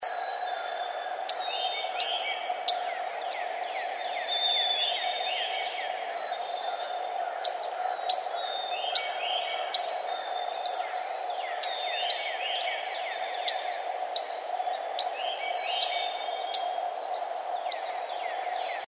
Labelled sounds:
White-throated Sparrow (Zonotrichia albicollis)
- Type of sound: call
- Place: Busti (near Jamestown), Chautauqua County, New York, United States
- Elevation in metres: 460
- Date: 2023-04-10 06:30